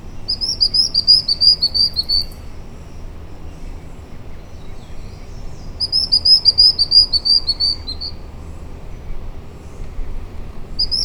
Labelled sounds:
White-bibbed Antbird (Myrmoderus loricatus)
- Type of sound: song